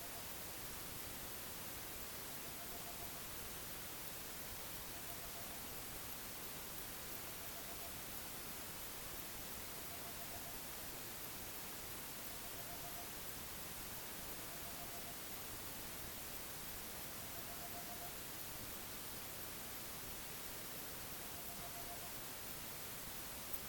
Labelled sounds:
Boreal Owl (Aegolius funereus)
- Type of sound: song